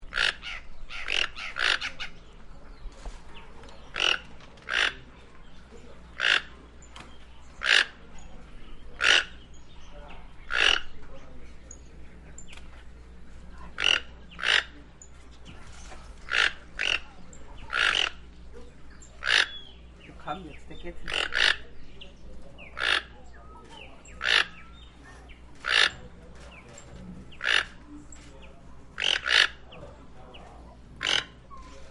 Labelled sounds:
Toco Toucan (Ramphastos toco)
- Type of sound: song
- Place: Brazil Pantanal Wildlife Center, MT, Brazil
- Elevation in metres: 110
- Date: 2011-09-02 06:22